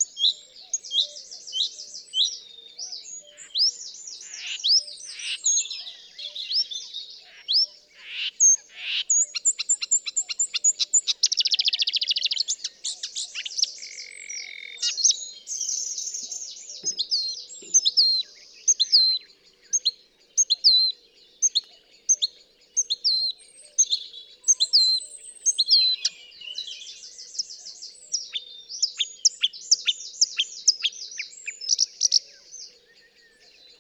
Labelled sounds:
Marsh Warbler (Acrocephalus palustris)
- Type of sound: song